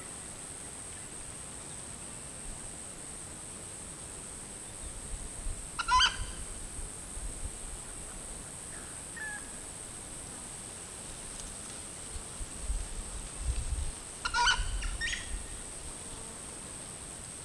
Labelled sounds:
Northern Screamer (Chauna chavaria)
- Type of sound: call